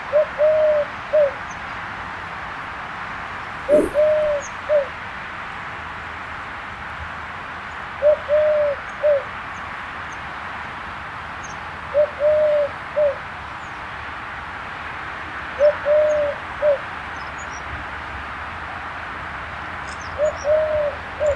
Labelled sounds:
Eurasian Collared Dove (Streptopelia decaocto)
- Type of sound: song
- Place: Mangrove hide @ Ras al Khor Wildlife Sanctuary, Dubai, United Arab Emirates
- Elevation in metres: 0
- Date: 2018-12-04 08:00
- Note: Recorded with my ZOOM H5 Handy recorder. High Pass Filter and noise reduction applied with Audacity One Eurasian Collared Dove sitting in the tree next to the Mangrove Hide and sing along. Every now and then there is another Dove coming to sit in what looks like a nest in the tree